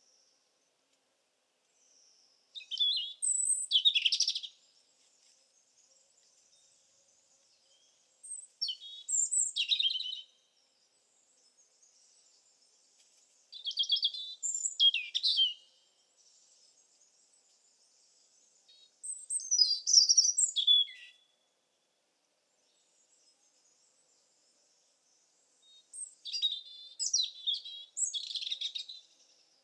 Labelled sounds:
European Robin (Erithacus rubecula)
- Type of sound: song